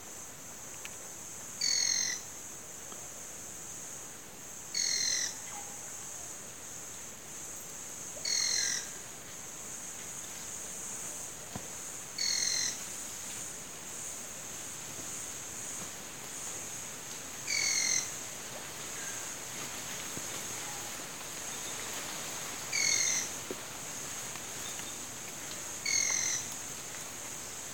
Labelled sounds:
Double-banded Pygmy Tyrant (Lophotriccus vitiosus)
- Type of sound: song
- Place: Laguna el peregrino, Caqueta, Colombia
- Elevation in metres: 160
- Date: 2018-12-17 14:55